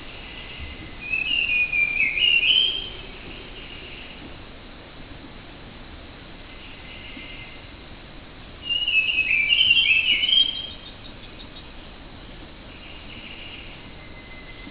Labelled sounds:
Pale Blue Flycatcher (Cyornis unicolor)
- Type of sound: song